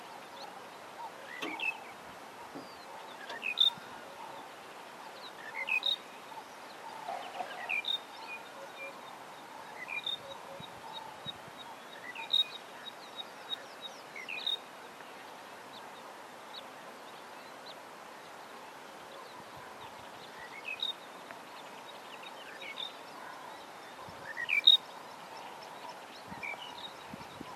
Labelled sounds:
Monotonous Lark (Mirafra passerina)
- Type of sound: call
- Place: Grahamstown, Western District, Eastern Cape, South Africa
- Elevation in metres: 460
- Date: 2017-11-18 09:00
- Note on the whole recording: Two birds heard calling from Acacia shrubland. These birds are extremely out of range. A rarity for the Eastern Cape